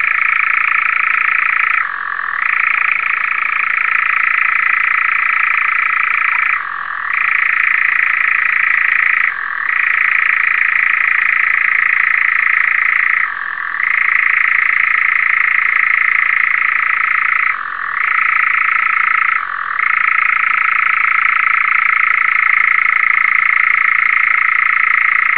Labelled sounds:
European Nightjar (Caprimulgus europaeus)
- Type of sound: song